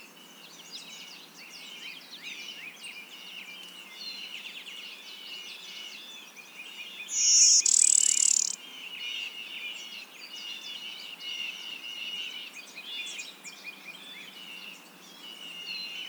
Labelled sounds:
Blue-winged Warbler (Vermivora cyanoptera)
- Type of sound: song